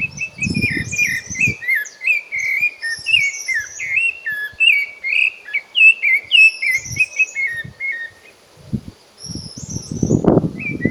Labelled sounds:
Rufous-bellied Thrush (Turdus rufiventris)
- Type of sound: song